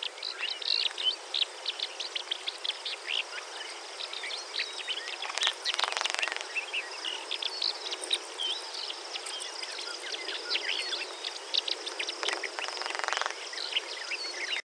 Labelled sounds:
Flappet Lark (Mirafra rufocinnamomea)
- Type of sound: song